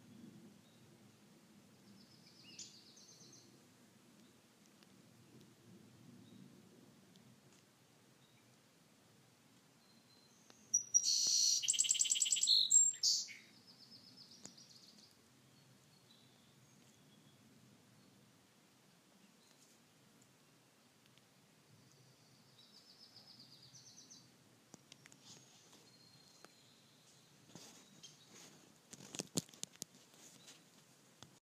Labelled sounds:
Song Sparrow (Melospiza melodia)
- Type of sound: song